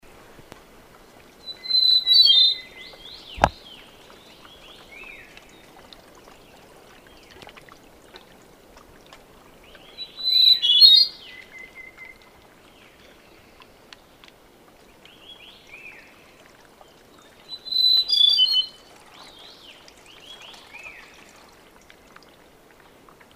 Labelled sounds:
White-tailed Robin (Myiomela leucura)
- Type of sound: song
- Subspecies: montium
- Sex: male
- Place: Blue Gate Trail, Taiwan
- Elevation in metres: 2000
- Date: 2009-04-28 07:00